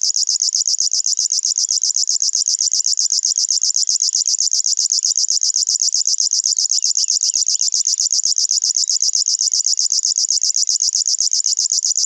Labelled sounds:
River Warbler (Locustella fluviatilis)
- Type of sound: song